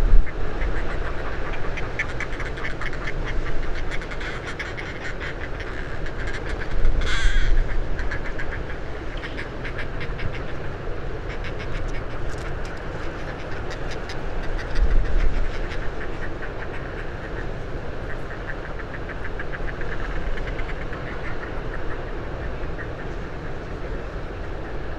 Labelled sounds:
Northern Fulmar (Fulmarus glacialis)
- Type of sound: call